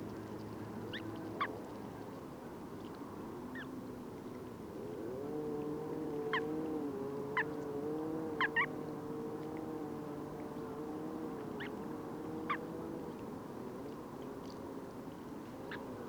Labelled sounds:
Red Knot (Calidris canutus)
- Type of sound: call